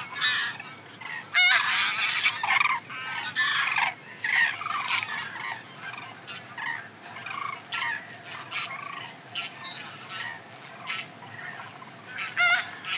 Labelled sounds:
Red-throated Pipit (Anthus cervinus)
- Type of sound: call